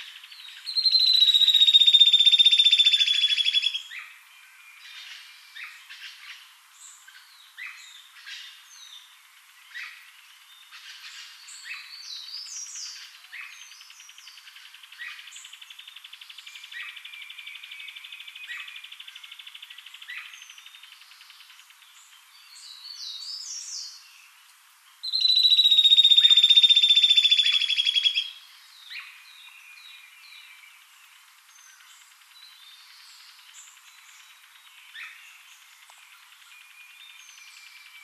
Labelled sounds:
Rufous-breasted Leaftosser (Sclerurus scansor)
- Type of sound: song